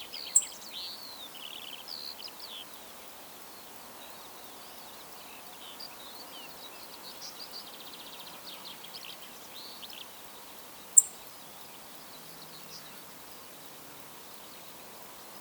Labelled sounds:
Song Thrush (Turdus philomelos)
- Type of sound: call